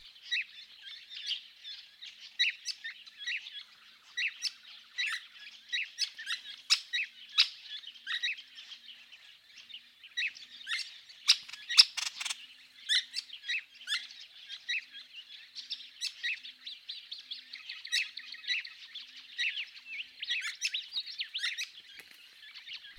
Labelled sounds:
White-browed Woodswallow (Artamus superciliosus)
- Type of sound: call
- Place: Nombinnie Nature Reserve, Euabalong, New South Wales, Australia
- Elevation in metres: 160
- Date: 2013-09-20 17:30